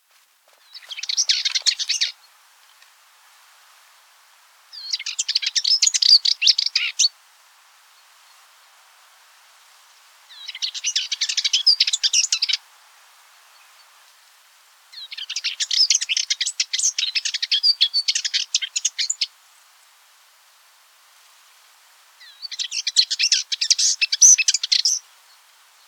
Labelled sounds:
Eastern Subalpine Warbler (Curruca cantillans)
- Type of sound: song
- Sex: male
- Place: Località Poderone, Magliano in Toscana, Grosseto, Italy
- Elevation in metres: 70
- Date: 2006-04-01 07:30